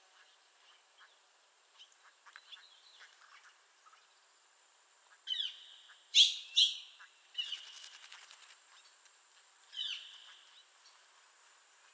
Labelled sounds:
Mexican Jay (Aphelocoma wollweberi)
- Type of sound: call